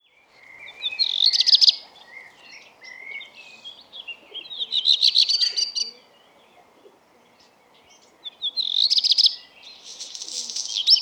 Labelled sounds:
Black Redstart (Phoenicurus ochruros)
- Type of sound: song
- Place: Cordes-sur-Ciel, Tarn, Occitanie, France
- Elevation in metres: 280
- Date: 2021-04-26 18:40
- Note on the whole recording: An individual that looks like a female (female? young male?). High-pass filtered (1250Hz, 6dB). fr-2le + pro mini parabolic